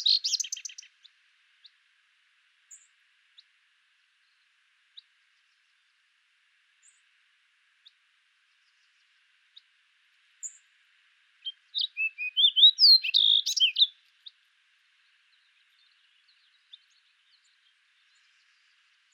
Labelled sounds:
Slate-colored Fox Sparrow (Passerella schistacea)